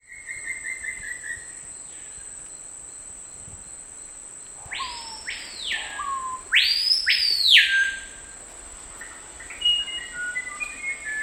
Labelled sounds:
Screaming Piha (Lipaugus vociferans)
- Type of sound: song
- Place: Rio Grande forest reserve, Bolívar, Venezuela
- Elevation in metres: 160
- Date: 2012-12-10 00:00